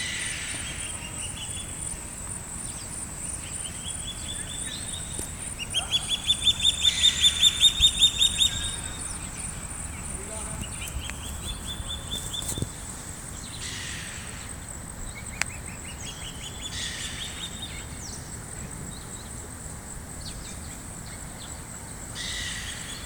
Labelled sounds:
Gabar Goshawk (Micronisus gabar)
- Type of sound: call